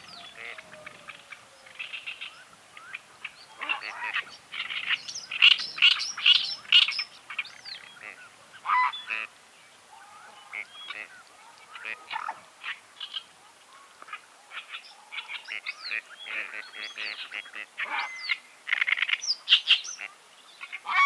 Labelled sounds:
Oriental Reed Warbler (Acrocephalus orientalis)
- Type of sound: song